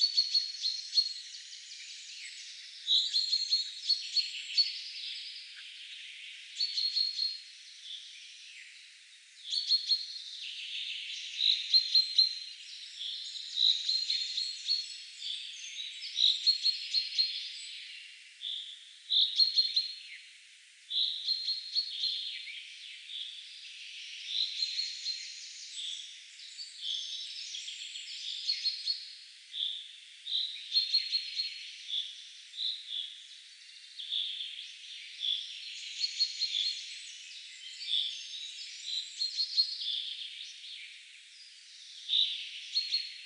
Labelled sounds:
Common Chaffinch (Fringilla coelebs)